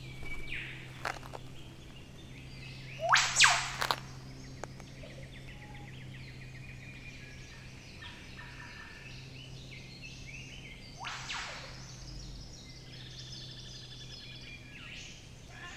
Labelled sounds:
Eastern Whipbird (Psophodes olivaceus)
- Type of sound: call